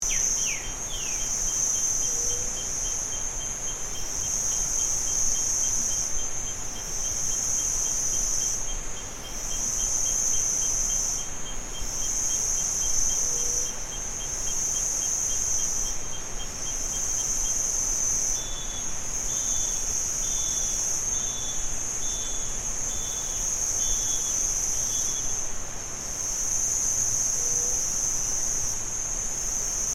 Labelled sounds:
White-tipped Dove (Leptotila verreauxi)
- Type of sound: song
- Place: Santa Fé de Antioquia, Antioquia, Colombia
- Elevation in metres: 700
- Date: 2017-06-23 17:00
- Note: Same individual as XC433580. After 3 minutes